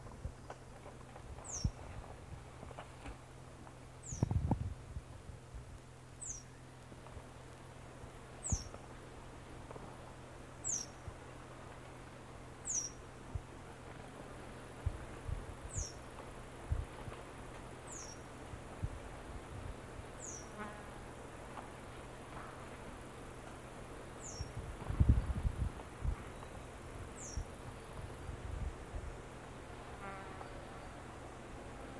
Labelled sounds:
Fan-tailed Warbler (Basileuterus lachrymosus)
- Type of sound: call
- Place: La Bajada, San Blas, Nayarit, Mexico
- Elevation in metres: 280
- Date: 2005-12-20 12:30